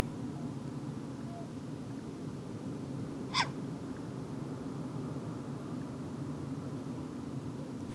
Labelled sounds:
Short-eared Owl (Asio flammeus)
- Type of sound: nocturnal flight call
- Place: Tacumshane, Wexford, County Wexford, Ireland
- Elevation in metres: 0
- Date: 2022-01-11 00:30